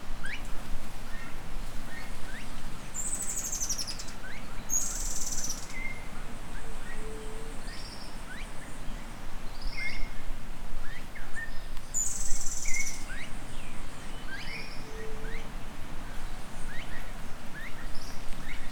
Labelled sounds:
Grey-headed Chachalaca (Ortalis cinereiceps)
- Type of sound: song